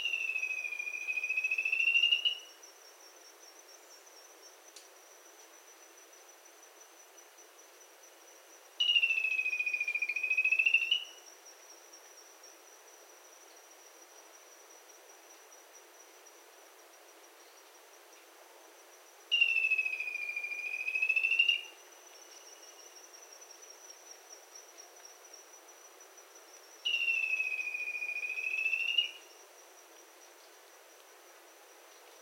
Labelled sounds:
Rufous-capped Antthrush (Formicarius colma)
- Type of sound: song